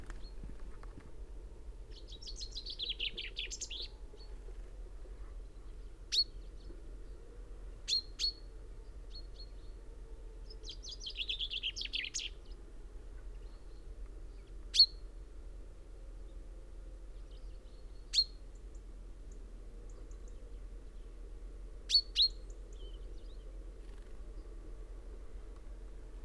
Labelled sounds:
Common Chaffinch (Fringilla coelebs)
- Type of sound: call, song
- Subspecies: coelebs
- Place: Ryedale District (near West Lutton), North Yorkshire, England, United Kingdom
- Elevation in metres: 90
- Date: 2021-02-01 08:29